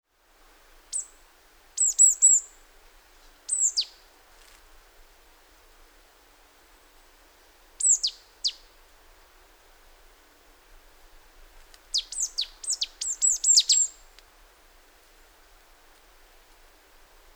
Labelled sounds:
Marsh Tit (Poecile palustris)
- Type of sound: call
- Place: Gmina Kozłowo, nidzicki, warmińsko-mazurskie, Poland
- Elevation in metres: 160
- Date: 2017-11-13 10:30
- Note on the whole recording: Two birds feeding. Habitat: mixed forest